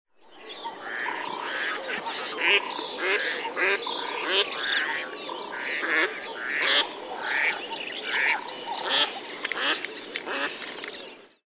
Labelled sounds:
Yellow-billed Duck (Anas undulata)
- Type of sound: call
- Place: Bontebok National Park, Swellendam, Western Cape, South Africa
- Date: 2017-09-29 08:00
- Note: Calls of male and female